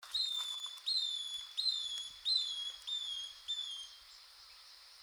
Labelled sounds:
Long-tailed Broadbill (Psarisomus dalhousiae)
- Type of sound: call
- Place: pangot uttarakhand, India
- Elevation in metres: 2200
- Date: 2016-04-05 13:50